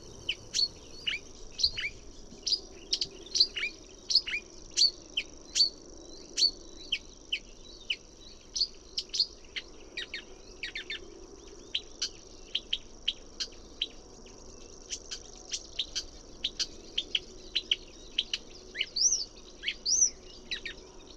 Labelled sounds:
Marsh Warbler (Acrocephalus palustris)